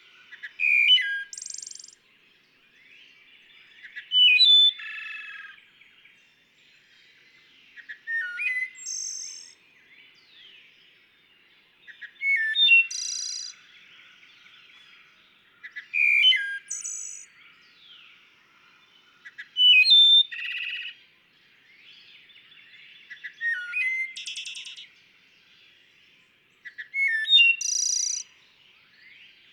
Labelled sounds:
Wood Thrush (Hylocichla mustelina)
- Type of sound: dawn song